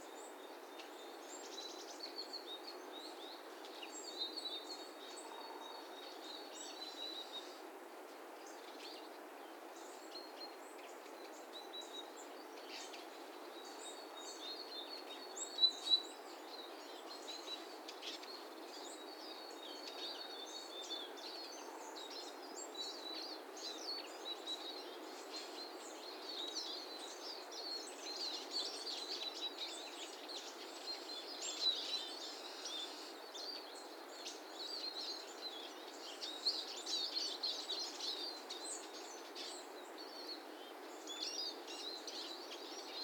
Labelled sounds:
Eurasian Siskin (Spinus spinus)